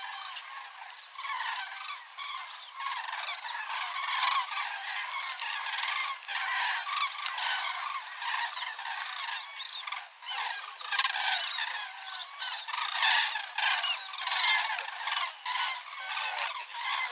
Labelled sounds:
Common Crane (Grus grus)
- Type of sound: flight call